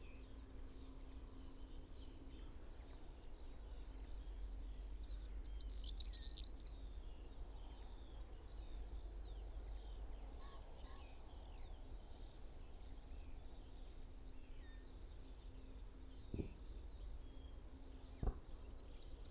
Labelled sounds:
Corn Bunting (Emberiza calandra)
- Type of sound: song